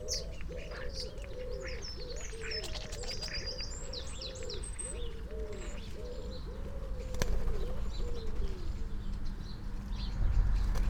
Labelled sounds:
Common Starling (Sturnus vulgaris)